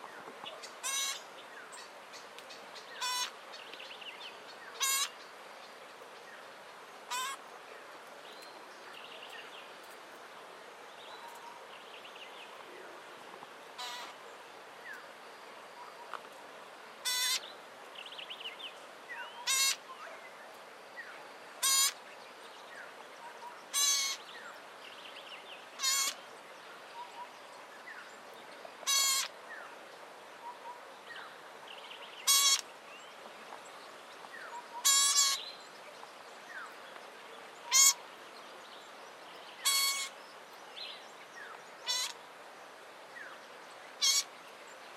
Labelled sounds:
Green-backed Camaroptera (Camaroptera brachyura)